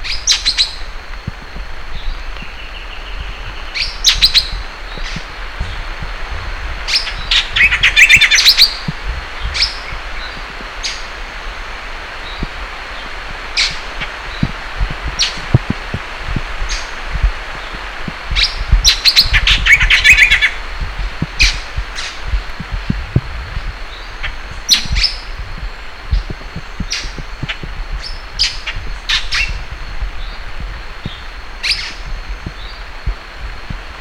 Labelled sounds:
Black-headed Saltator (Saltator atriceps)
- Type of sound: call